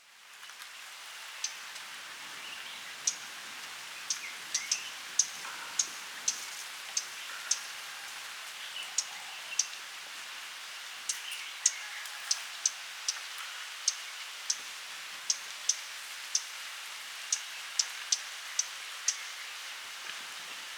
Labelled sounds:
Scarlet-backed Flowerpecker (Dicaeum cruentatum)
- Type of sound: call, song
- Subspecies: cruentatum
- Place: Pha Chang Park, Wiang Chai District, Chiang Rai, Thailand
- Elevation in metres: 400
- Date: 2023-12-23 11:29